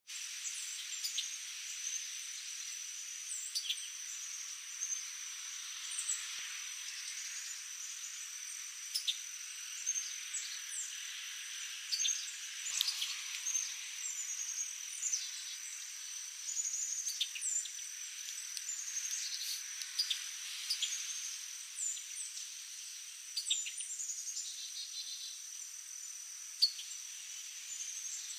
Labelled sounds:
Summer Tanager (Piranga rubra)
- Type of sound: call
- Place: Caw Caw Interpretive Center, United States
- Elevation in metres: 20
- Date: 2015-08-08 07:30